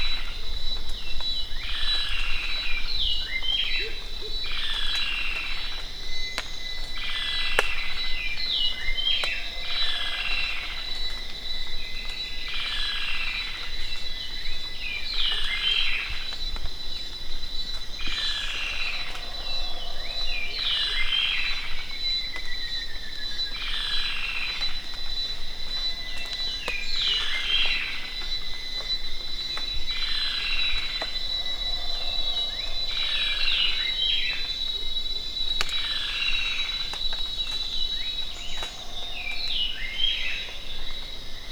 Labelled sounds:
Buff-throated Foliage-gleaner (Automolus ochrolaemus)
- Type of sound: song
- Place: Pooks Hill Lodge (near Springfield), Cayo District, Belize
- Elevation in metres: 90
- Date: 2023-04-21 05:21